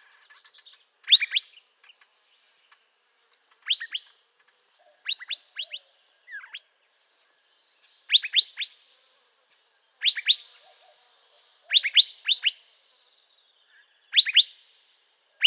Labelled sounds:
Curve-billed Thrasher (Toxostoma curvirostre)
- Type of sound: call